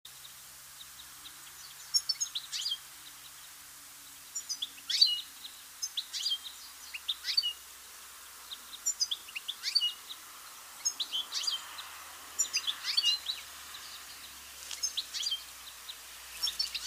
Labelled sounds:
European Goldfinch (Carduelis carduelis)
- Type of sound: call, flight call, subsong
- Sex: female, male
- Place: refugio de la serpiente, estepa, Sevilla, Andalucía, Spain
- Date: 2015-12-21